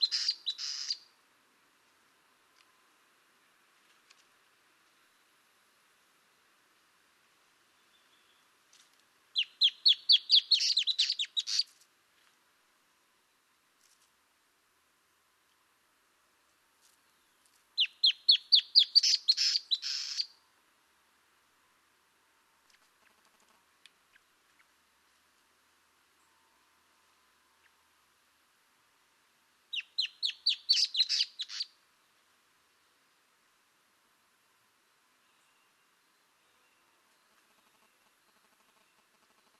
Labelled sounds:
East Andean Antbird (Drymophila caudata)
- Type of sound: song